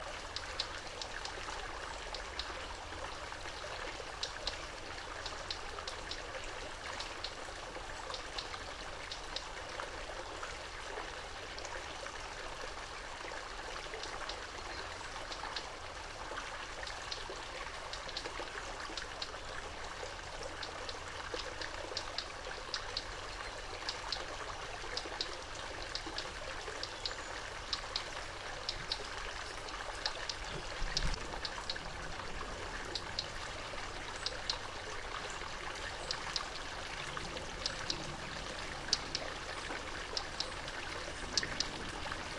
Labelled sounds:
Green Kingfisher (Chloroceryle americana)
- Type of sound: call
- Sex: female
- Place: CAmino a los limones Tlayecac Morelos, Mexico
- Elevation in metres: 1400
- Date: 2016-07-13 10:00